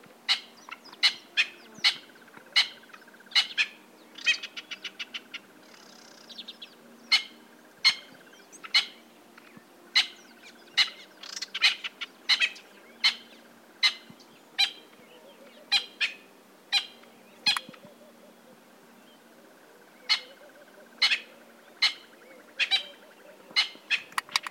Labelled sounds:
Natal Spurfowl (Pternistis natalensis)
- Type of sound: call
- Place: Klerksdorp, Southern DC, North West, South Africa
- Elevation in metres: 1400
- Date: 2018-04-27 12:30
- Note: In ravine near Hartbeesfontein with thick growth